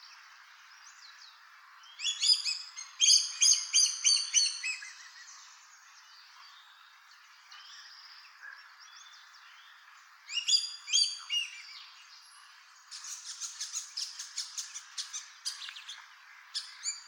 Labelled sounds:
Common Black Hawk (Buteogallus anthracinus)
- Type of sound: song